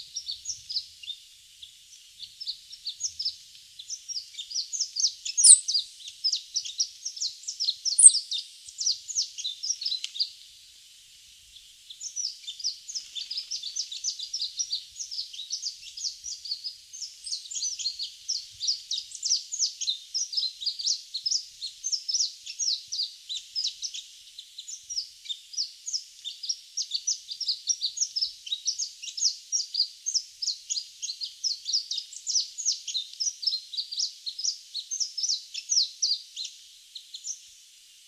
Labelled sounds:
Moustached Flowerpiercer (Diglossa mystacalis)
- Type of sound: song